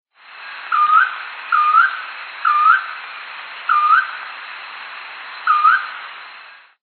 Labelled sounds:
Short-tailed Nighthawk (Lurocalis semitorquatus)
- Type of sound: song
- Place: PP Cruce Caballero, Misiones, Argentina